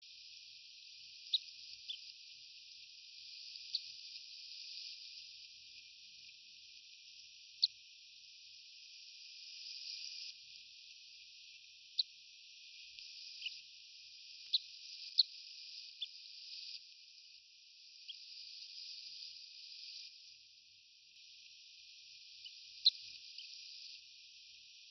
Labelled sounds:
Collared Plover (Charadrius collaris)
- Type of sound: call
- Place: Reserva Biológica do Mato Grande - Arroio Grande, Rio Grande do Sul, Brazil
- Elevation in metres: 0
- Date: 2008-07-17 14:50